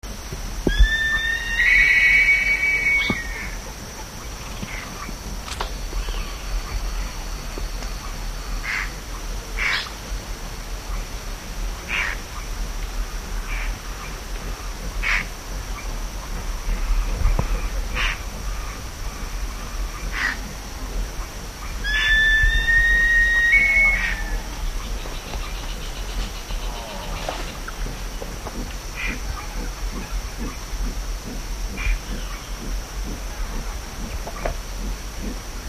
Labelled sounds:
Great Black Hawk (Buteogallus urubitinga)
- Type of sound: song
- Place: General location in Beni Department, Bolivia
- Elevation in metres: 125
- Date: 1999-07-23
- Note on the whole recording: Called from a bush in the middle of a lake